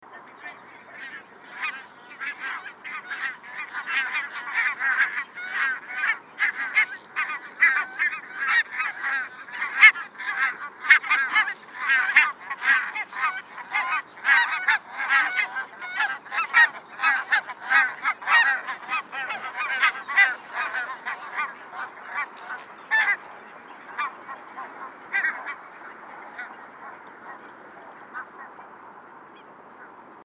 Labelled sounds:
Barnacle Goose (Branta leucopsis)
- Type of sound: flight call
- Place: Gentbrugse Meersen (north), Gent, Oost-Vlaanderen, Belgium
- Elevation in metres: 0
- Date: 2020-03-01